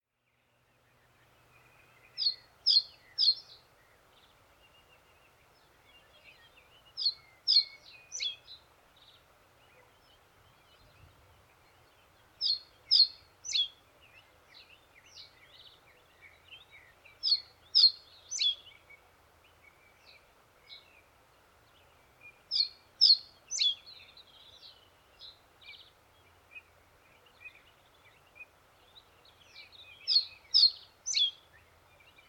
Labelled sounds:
Common Reed Bunting (Emberiza schoeniclus)
- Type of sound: song
- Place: Grundträsket. Lycksele Municipality, Västerbottens län, Sweden
- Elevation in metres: 550
- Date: 2019-06-12 06:30